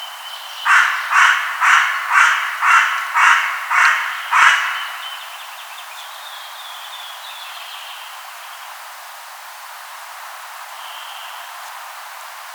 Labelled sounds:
Carrion Crow (Corvus corone)
- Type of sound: call
- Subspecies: orientalis
- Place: Baikal Ringing Station, Tankhoy, Irkutsk, Russian Federation
- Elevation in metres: 440
- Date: 2018-06-09 10:45